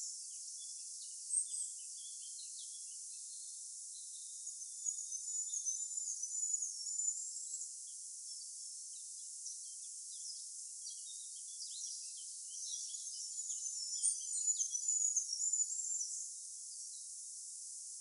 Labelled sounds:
Goldcrest (Regulus regulus)
- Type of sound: song